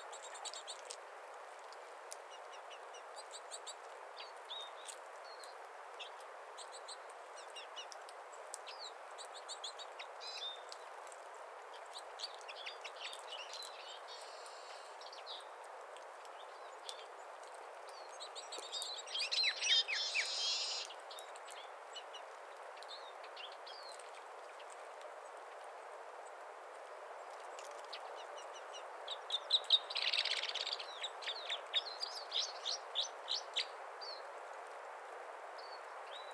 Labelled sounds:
Two-barred Crossbill (Loxia leucoptera)
- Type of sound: song